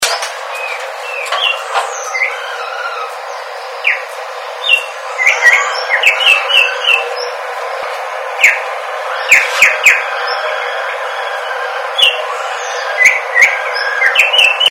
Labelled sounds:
Apical Flycatcher (Myiarchus apicalis)
- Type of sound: song
- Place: La Vega, Colombia
- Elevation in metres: 1500
- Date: 2009-07-18 08:00